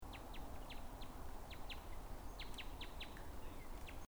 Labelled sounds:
Red Crossbill (Loxia curvirostra)
- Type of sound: aberrant, flight call
- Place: Great Britain, Northamptonshire, England, United Kingdom
- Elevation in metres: 80
- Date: 2021-01-03 09:00
- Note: Simplified version of N6 type call from part of flock of c40 birds